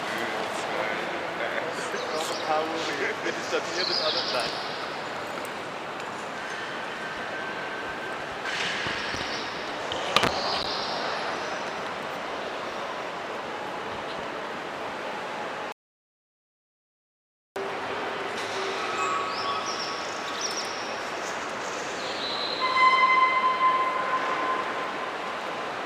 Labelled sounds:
Black Redstart (Phoenicurus ochruros)
- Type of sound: song
- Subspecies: aterrimus
- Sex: male
- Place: Aeroporto (near Lisboa), Lisbon, Lisboa, Portugal
- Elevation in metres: 100
- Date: 2022-04-15 07:30
- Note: bird singing INSIDE of the airport building, in total 2-3 birds here in the building